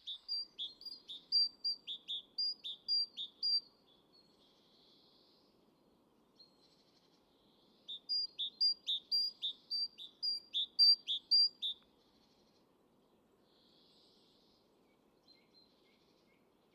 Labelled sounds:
Great Tit (Parus major)
- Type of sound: song